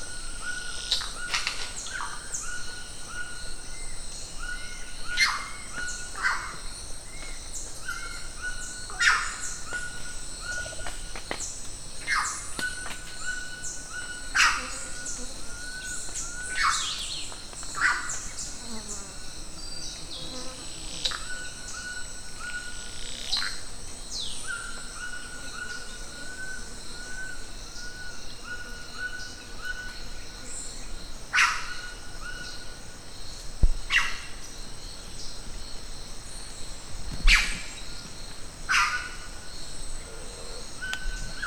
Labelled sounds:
Red-rumped Cacique (Cacicus haemorrhous)
- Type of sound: song